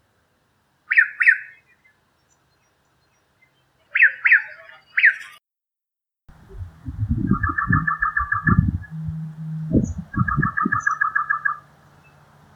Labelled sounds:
White-eared Honeyeater (Nesoptilotis leucotis)
- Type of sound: call
- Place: Barden Ridge, New South Wales, Australia
- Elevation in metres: 110
- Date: 2015-08-12 10:40
- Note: Two calls, the first unknown to me and not contained in either of two field guide apps. Some calls on Xeno Canto are similar but not the same. Second call is more typical. Interval between vocalizations of each call type, up to 1 minute at times, have been reduced to shorten file. Recorded on my iPod Touch, Noise reduction filter applied